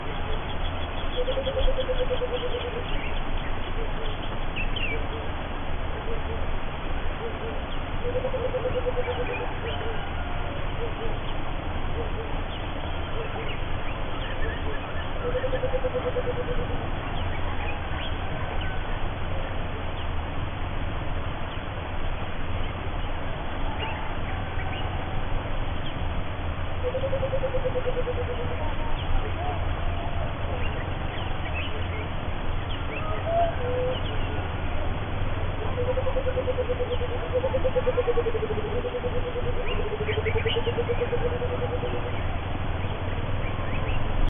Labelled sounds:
White-browed Coucal (Centropus superciliosus)
- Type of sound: song
- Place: College of African Wildlife Management, Tanzania
- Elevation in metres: 1400
- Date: 2014-09-13 06:45